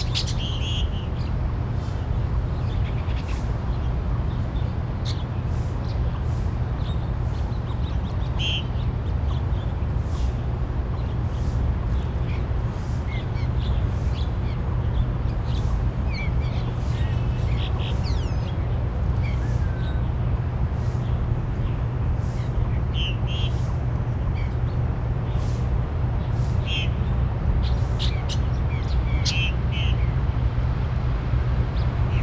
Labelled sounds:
Chestnut-tailed Starling (Sturnia malabarica)
- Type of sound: call
- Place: Zhongzheng Park, Kaohsiung City, Taiwan
- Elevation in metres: 10
- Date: 2018-02-17 08:55